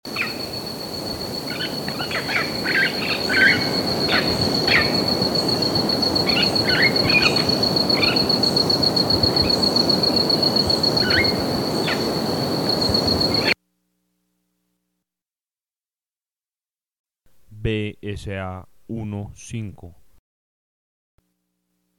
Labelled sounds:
Scaly-naped Amazon (Amazona mercenarius)